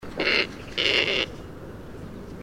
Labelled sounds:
Glossy Ibis (Plegadis falcinellus)
- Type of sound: call
- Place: Estany d'Ivars-Vilasana, El Pla d'Urgell, Catalunya, Spain
- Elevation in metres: 240
- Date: 2019-03-30 11:00
- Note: Same individual as XC464845